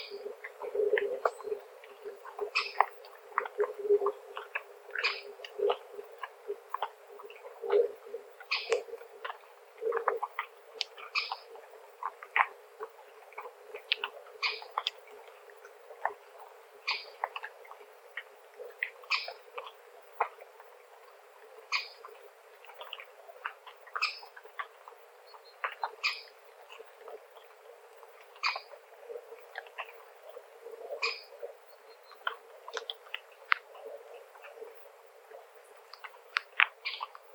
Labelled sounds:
Great Spotted Woodpecker (Dendrocopos major)
- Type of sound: alarm call